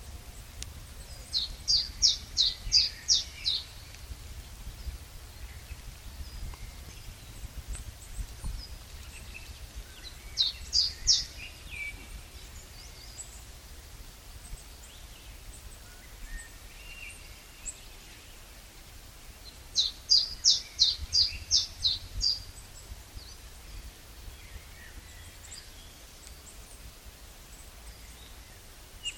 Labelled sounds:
Common Chiffchaff (Phylloscopus collybita)
- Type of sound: song